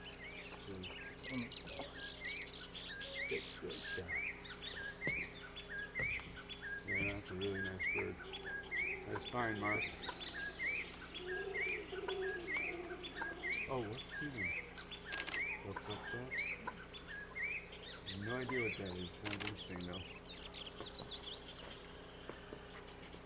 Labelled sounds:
Yellow-tailed Oriole (Icterus mesomelas)
- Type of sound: song
- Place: Refugio Bartola, El Castillo, Departamento de Río San Juan, Nicaragua
- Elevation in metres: 70
- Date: 2017-03-11 06:30
- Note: Recording unmodified. Interference from human voice in background